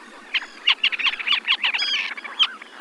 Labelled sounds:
Semipalmated Plover (Charadrius semipalmatus)
- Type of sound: call, aggressive call
- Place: United States South Beach, Chatham, Barnstable County, Massachusetts, United States
- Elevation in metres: 0
- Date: 2010-08-07